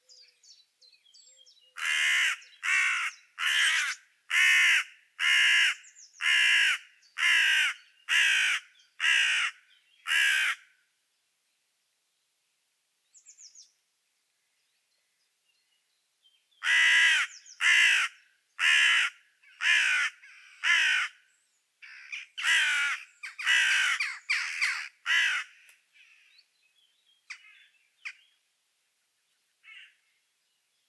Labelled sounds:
Carrion Crow (Corvus corone)
- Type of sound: call
- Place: Bernissart, Hainaut, Wallonie, Belgium
- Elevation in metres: 20
- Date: 2019-04-08 08:00